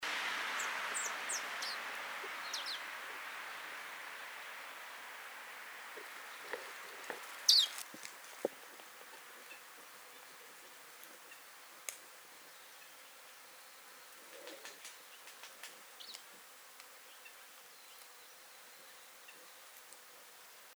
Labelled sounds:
Painted Whitestart (Myioborus pictus)
- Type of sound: call
- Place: Madera Canyon, Santa Cruz Co., Arizona, United States
- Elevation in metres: 1500
- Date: 2014-08-25 09:30
- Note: Natural vocalizations (both quiet warbling sounds and calls) from one of two (same as in XC196906) foraging actively on trunk of oak in mid-story of oak-dominated canyon. The loud call was given as the bird nearest me flew between trees, then began to forage again